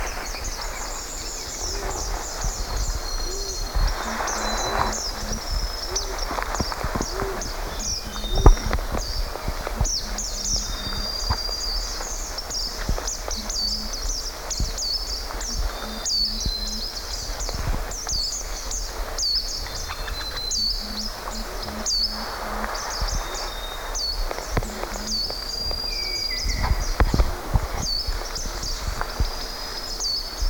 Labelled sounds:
Warbling White-eye (Zosterops japonicus)
- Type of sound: song?
- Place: Flores, Ruteng, Indonesia
- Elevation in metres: 1350
- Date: 1997-08-12
- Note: Multiple individuals